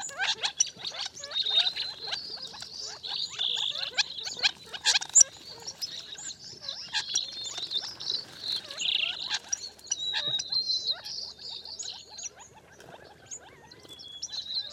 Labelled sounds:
Gambel's Quail (Callipepla gambelii)